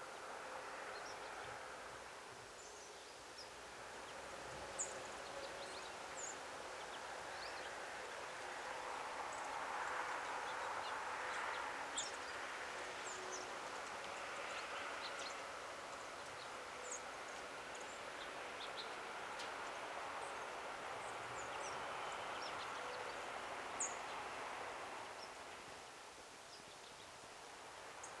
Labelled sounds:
American Tree Sparrow (Spizelloides arborea)